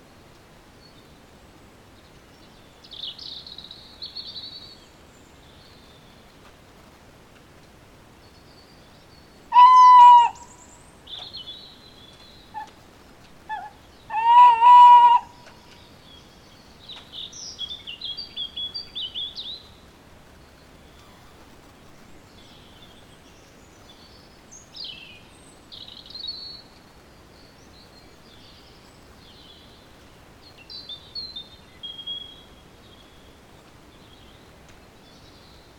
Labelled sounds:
Tawny Owl (Strix aluco)
- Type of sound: song